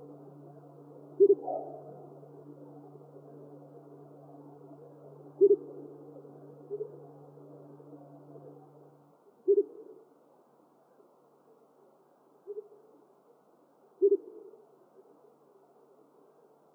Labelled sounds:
Andean Motmot (Momotus aequatorialis)
- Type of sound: song